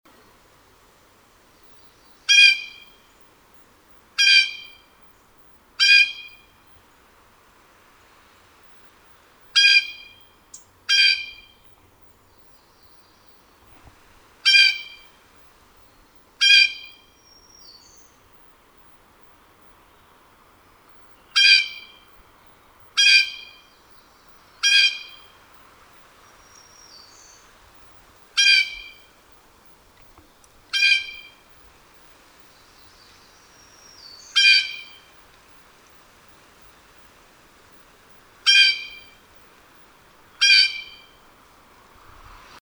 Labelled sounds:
Blue Jay (Cyanocitta cristata)
- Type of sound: Call
- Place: Red Spruce Knob, Pocohantas Co., West Virginia, United States
- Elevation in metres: 1423
- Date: 2010-05-04 7:00